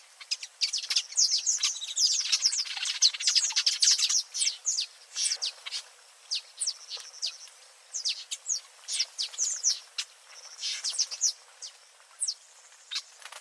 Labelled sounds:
Black-headed Weaver (Ploceus melanocephalus)